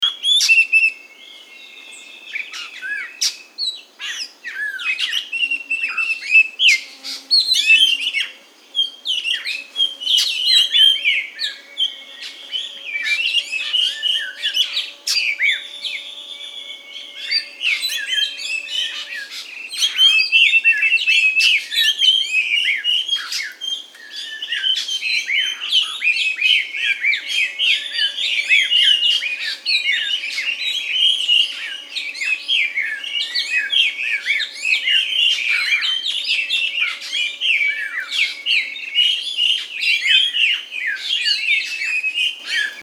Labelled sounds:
Rufous-necked Laughingthrush (Pterorhinus ruficollis)
- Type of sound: call
- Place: Mishmi, nr Chidu (km10-12), Arunachal Pradesh, India
- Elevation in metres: 650
- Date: 2013-04-11 13:24
- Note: Same group as in XC157780